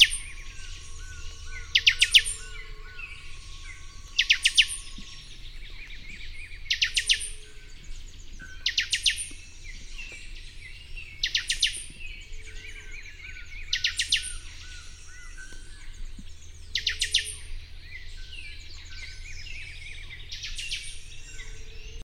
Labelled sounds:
Buffy-fronted Seedeater (Sporophila frontalis)
- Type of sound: song